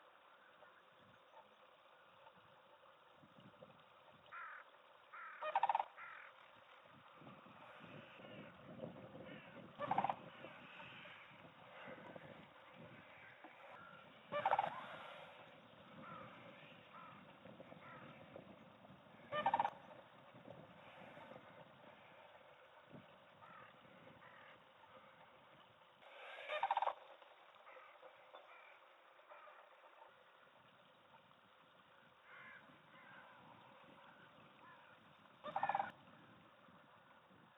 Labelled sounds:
Sandhill Crane (Antigone canadensis)
- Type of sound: call
- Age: adult
- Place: Skørping, Rebild Municipality, North Denmark Region, Denmark
- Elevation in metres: 10
- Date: 2021-02-17 16:14
- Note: High (>4000 Hz) and low (<600 Hz) pass filters applied. Interval between calls reduced. Recorded while the bird was foraging in a field